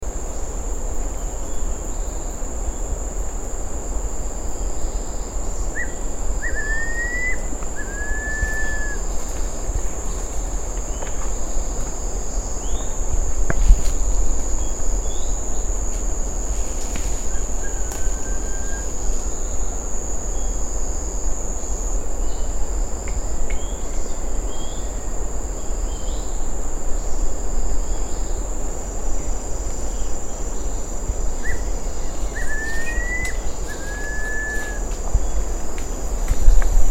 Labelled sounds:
Western Striolated Puffbird (Nystalus obamai)
- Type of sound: song
- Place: Patria, Manu Road, Cusco, Peru
- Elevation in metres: 1000
- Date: 2011-11-05 11:40